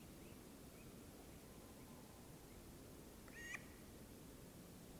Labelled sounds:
Spotted Nutcracker (Nucifraga caryocatactes)
- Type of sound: call
- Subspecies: caryocatactes
- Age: adult
- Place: Elkšņi, Elkšņu pagasts, Viesīte Municipality, Latvia
- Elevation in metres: 110
- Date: 2021-03-06 09:16